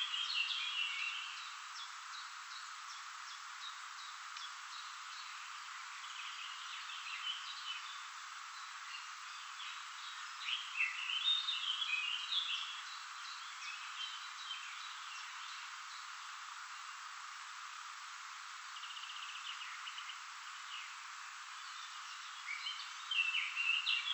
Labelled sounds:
Common Chaffinch (Fringilla coelebs)
- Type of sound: song